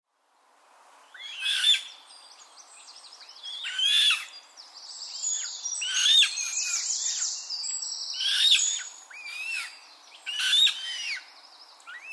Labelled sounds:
Eurasian Coot (Fulica atra)
- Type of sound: begging call
- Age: juvenile
- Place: Rust en Vreugd, Wassenaar, ZH, Netherlands
- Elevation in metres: 0
- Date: 2011-07-04 05:50
- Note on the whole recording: Three begging greyheads. [52.125, 4.379]